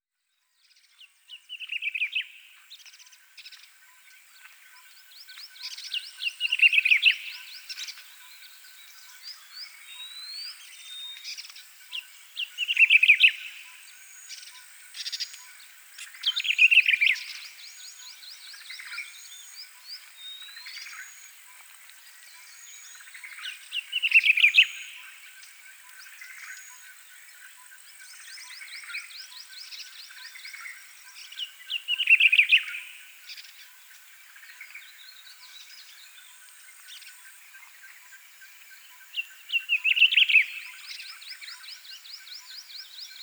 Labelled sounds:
Whistling Cisticola (Cisticola lateralis)
- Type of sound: song
- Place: Gola Rainforest NP, Sierra Leone
- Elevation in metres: 280
- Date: 2023-02-03 10:59